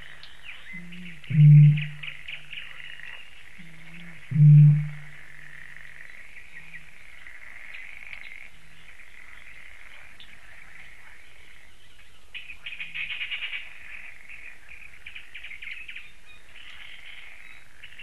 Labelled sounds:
Eurasian Bittern (Botaurus stellaris)
- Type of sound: song